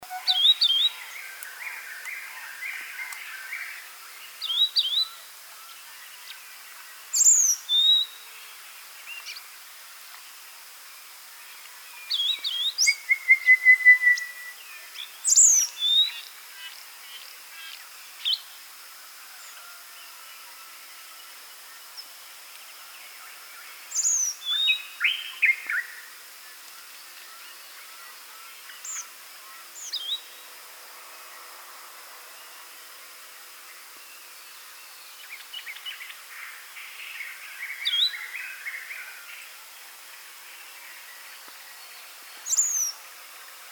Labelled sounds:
Northern Black Flycatcher (Melaenornis edolioides)
- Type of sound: song
- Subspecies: lugubris
- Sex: male
- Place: Narok County, Kenya
- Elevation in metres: 1900
- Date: 2018-11-26 07:06
- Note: On a wire